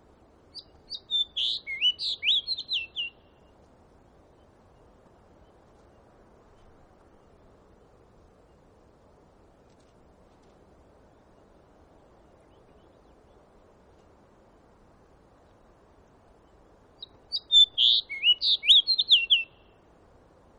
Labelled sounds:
Red Fox Sparrow (Passerella iliaca)
- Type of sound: song